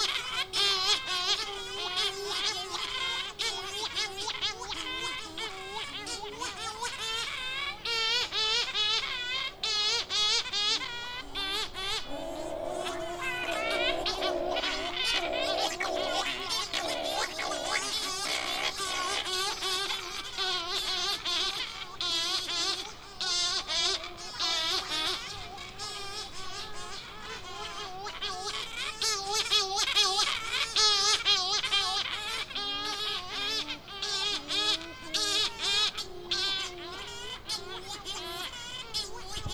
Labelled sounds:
Cory's Shearwater (Calonectris borealis)